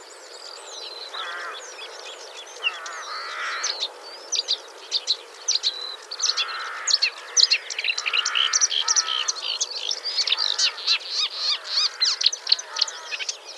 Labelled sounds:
Marsh Warbler (Acrocephalus palustris)
- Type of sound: song